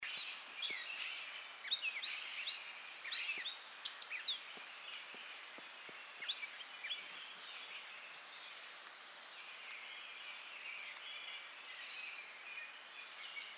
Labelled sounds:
Grey Catbird (Dumetella carolinensis)
- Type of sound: song
- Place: W Lancaster, Lancaster Co., Pennsylvania, United States
- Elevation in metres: 130
- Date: 2012-05-08 19:50